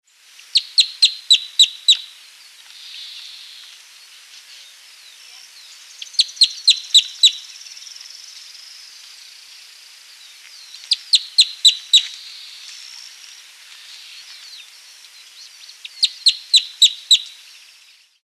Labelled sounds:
Chaco Earthcreeper (Tarphonomus certhioides)
- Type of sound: song
- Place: PP Pedro Luro, La Pampa, Argentina